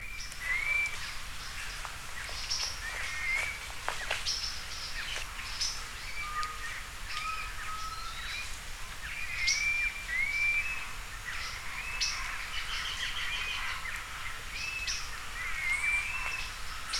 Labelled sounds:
Helmeted Manakin (Antilophia galeata)
- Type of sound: call
- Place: Pantanal, Pixaim area, Mato Grosso, Brazil
- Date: 2005-07-30 09:00
- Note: ID certainty 100%. (Archiv. tape 378 side A track 26 seq. A)